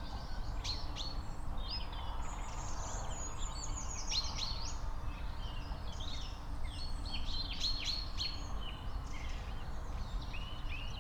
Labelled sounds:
Eurasian Treecreeper (Certhia familiaris)
- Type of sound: song